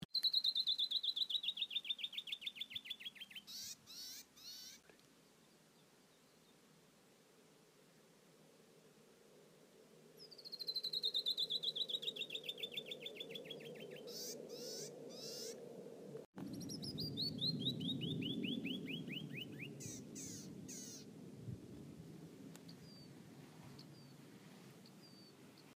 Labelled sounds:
Canyon Wren (Catherpes mexicanus)
- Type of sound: song
- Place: Eagle Peak Rd - Devils Jumpoff, San Diego County, California, United States
- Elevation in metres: 600
- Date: 2015-03-04 12:30
- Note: Recording was cropped 2 seconds between the 2 first songs. The recording was then paused and restarted between the 2nd and 3rd songs, due to the sound of a plane flying over. Mountain chaparral, bird coming closer, jumping from one ground-level rock to another